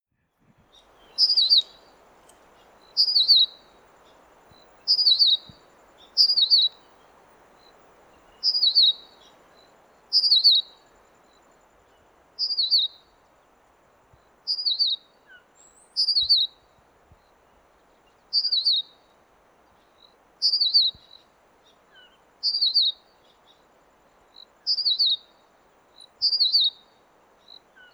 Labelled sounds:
Grey-crowned Yellowthroat (Geothlypis poliocephala)
- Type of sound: call
- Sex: male
- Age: adult
- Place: Esquipulas, Quepos. Puntarenas, Costa Rica
- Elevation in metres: 260
- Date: 2020-04-09 16:00